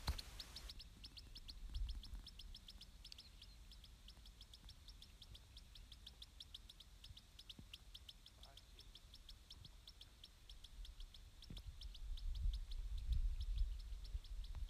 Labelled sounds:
Western Rock Nuthatch (Sitta neumayer)
- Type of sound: call
- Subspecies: rupicola
- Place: Kakheti, Georgia
- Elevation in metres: 700
- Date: 2017-01-09 14:30